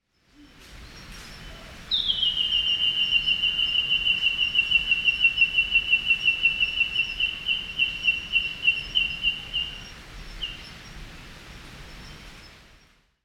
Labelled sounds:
White-throated Treecreeper (Cormobates leucophaea)
- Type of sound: song
- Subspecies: minor
- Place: Wallaman Falls Rd, Girringun National Park, Queensland, Australia
- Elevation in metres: 600
- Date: 2018-09-08 09:30